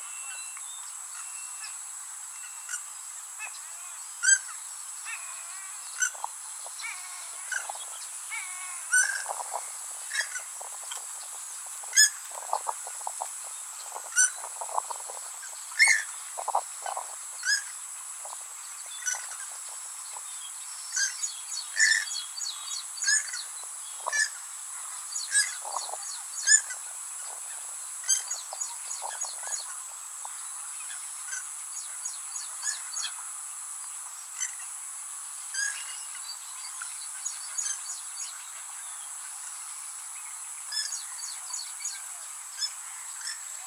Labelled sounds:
Grey-headed Swamphen (Porphyrio poliocephalus)